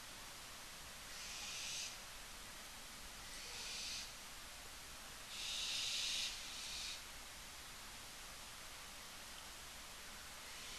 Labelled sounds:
Western Barn Owl (Tyto alba)
- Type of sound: begging call